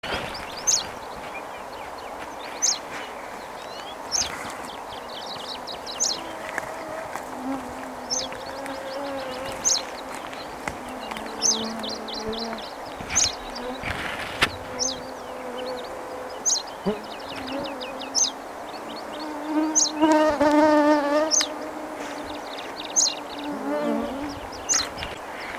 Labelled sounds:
Pallas's Reed Bunting (Emberiza pallasi)
- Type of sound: alarm call
- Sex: female
- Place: Momskiy Natsional'nyy Ulus, Sakha Republic, Russian Federation
- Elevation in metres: 460
- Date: 2021-06-11 18:00